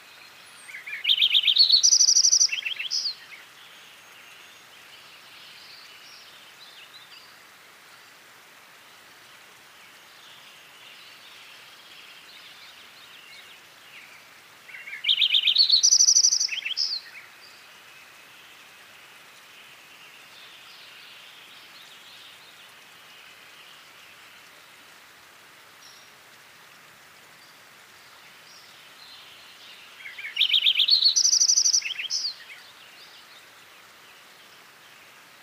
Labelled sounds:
Lincoln's Sparrow (Melospiza lincolnii)
- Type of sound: song